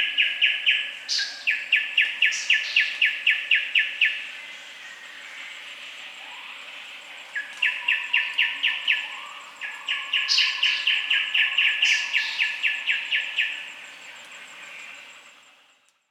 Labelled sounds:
Pin-striped Tit-Babbler (Mixornis gularis)